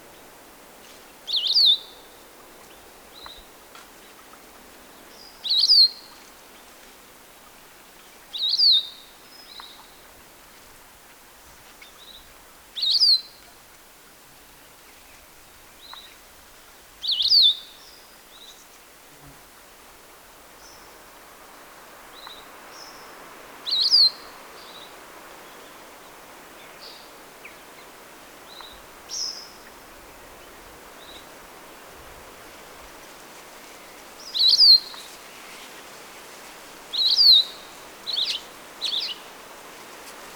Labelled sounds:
Protea Canary (Crithagra leucoptera)
- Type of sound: call
- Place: Kransvleipoort, South Africa
- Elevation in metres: 360
- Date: 2017-11-15 07:00